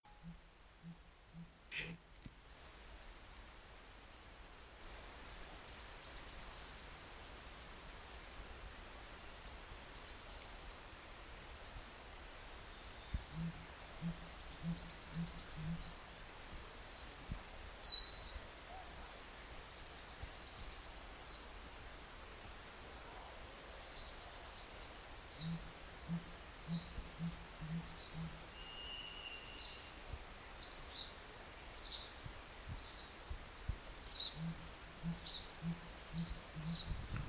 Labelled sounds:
Sooty Grouse (Dendragapus fuliginosus)
- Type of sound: song
- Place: Mount Seymour, Vancouver, Greater Vancouver, British Columbia, Canada
- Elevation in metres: 1000
- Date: 2017-05-25 13:00
- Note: Hello, I would like to know what birds are heard. I recognize Sooty grouse and Varied Thrush. Thank you